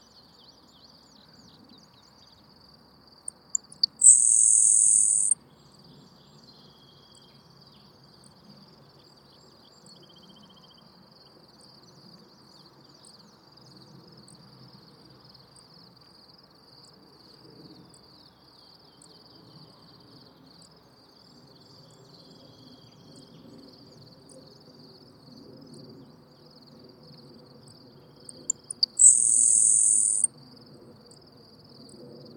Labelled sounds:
Grasshopper Sparrow (Ammodramus savannarum)
- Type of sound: song
- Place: Woodmont Orchard Hollis, Hillsborough County, New Hampshire, United States
- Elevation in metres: 120
- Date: 2021-06-15 06:00